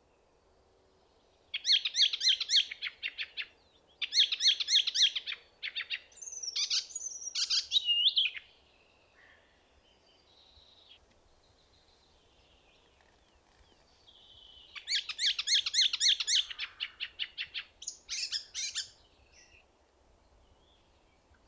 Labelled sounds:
Icterine Warbler (Hippolais icterina)
- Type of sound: song